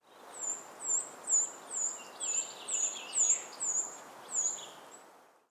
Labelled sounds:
Eurasian Treecreeper (Certhia familiaris)
- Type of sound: call
- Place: Castillon-de-Larboust, Haute-Garonne, Occitanie, France
- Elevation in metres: 1300
- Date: 2021-03-28 10:45